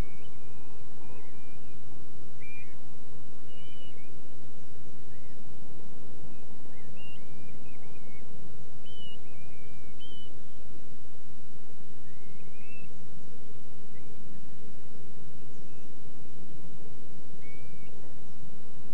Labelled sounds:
European Golden Plover (Pluvialis apricaria)
- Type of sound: nocturnal flight call